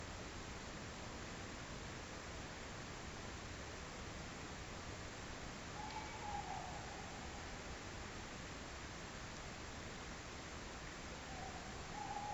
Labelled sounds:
Tawny Owl (Strix aluco)
- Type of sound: song
- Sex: male
- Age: adult
- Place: Stupava, Malacky District, Bratislava Region, Slovakia
- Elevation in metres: 420
- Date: 2019-03-11 22:00
- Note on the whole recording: old beech forest, no editing